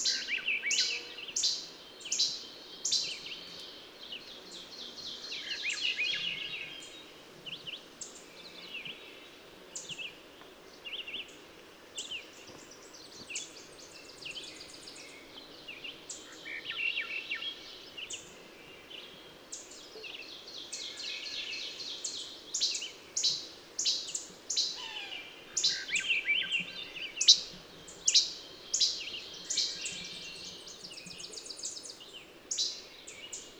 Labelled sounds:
Least Flycatcher (Empidonax minimus)
- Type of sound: song